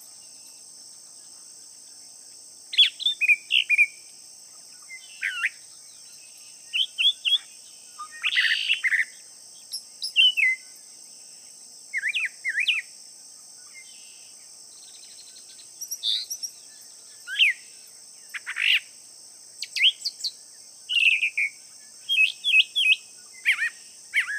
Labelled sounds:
Brown Thrasher (Toxostoma rufum)
- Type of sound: song